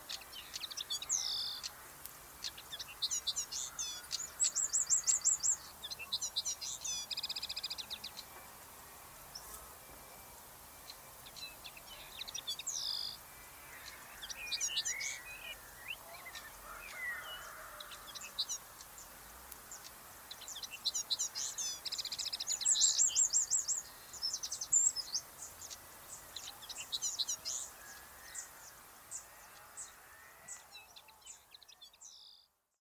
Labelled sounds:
Common Linnet (Linaria cannabina)
- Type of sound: song